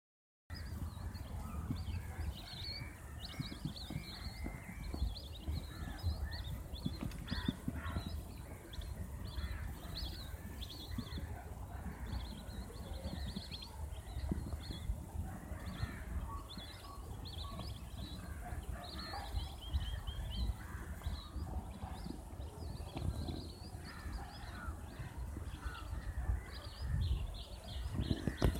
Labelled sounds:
Lesser Whistling Duck (Dendrocygna javanica)
- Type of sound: song
- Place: Mallapuzhassery, Pathanamthitta, Kerala, India
- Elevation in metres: 10
- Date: 2017-10-01 17:30
- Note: A flock of ducks seen in the lake. They were taking off, circling and landing repeatedly, all the while whistling